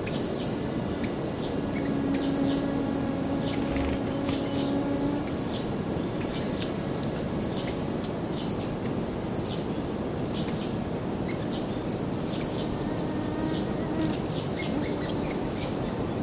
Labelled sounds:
Common Bush Tanager (Chlorospingus flavopectus)